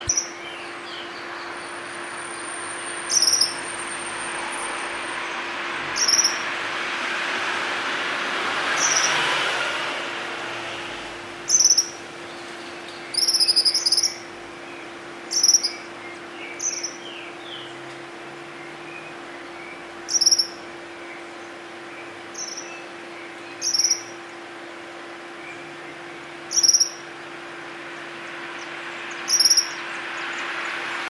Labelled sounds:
Tropical Kingbird (Tyrannus melancholicus)
- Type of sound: call
- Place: Içara, Içara, Santa Catarina, Brazil
- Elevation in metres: 50
- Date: 2011-12-05 08:00